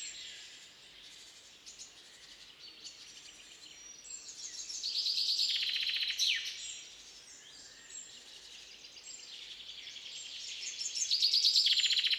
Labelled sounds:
Common Chaffinch (Fringilla coelebs)
- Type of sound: song